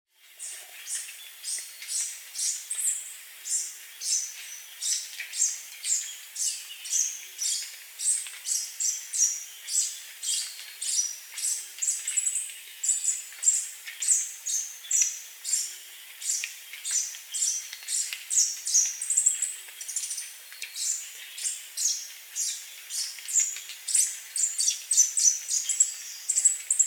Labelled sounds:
Three-striped Warbler (Basileuterus tristriatus)
- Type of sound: song
- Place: Reserva Las Tangaras, Mindo, Pichincha, Ecuador
- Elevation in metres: 1400
- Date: 2013-12-13 07:10